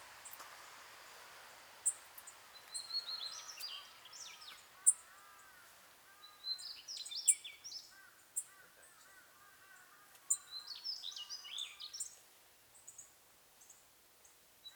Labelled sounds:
Yellow-browed Bunting (Emberiza chrysophrys)
- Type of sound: call
- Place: Busan, Busan, South Korea
- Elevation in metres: 180
- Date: 2017-04-29 10:30
- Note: A group of migrants